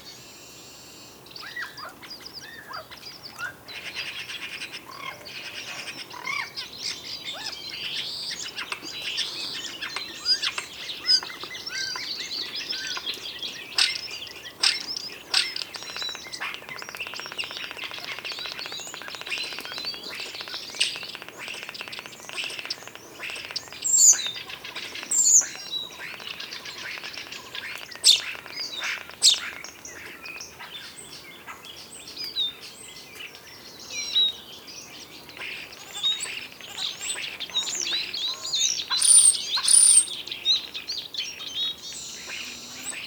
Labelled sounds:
Common Starling (Sturnus vulgaris)